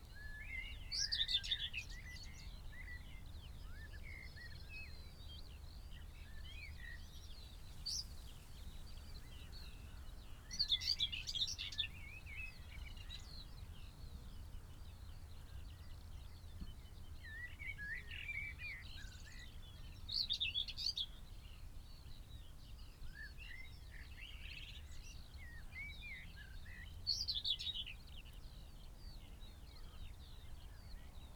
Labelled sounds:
Common Whitethroat (Curruca communis)
- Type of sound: song